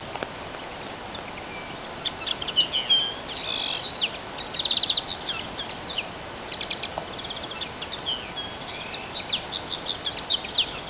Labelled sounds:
Common Linnet (Linaria cannabina)
- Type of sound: song
- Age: adult
- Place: Anoia (near Bellprat), Barcelona, Catalonia, Spain
- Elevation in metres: 650
- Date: 2024-04-06 13:30